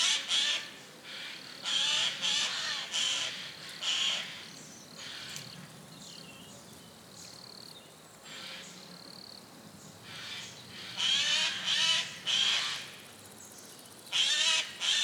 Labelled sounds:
Eurasian Jay (Garrulus glandarius)
- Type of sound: call